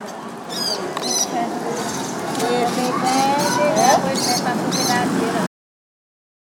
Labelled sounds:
Seychelles Kestrel (Falco araeus)
- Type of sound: call
- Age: adult
- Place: La Digue, La Digue, Seychelles
- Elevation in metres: 10
- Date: 2018-09-11 08:00
- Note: pair distant call on church tower, people talking; 15 sec interval removed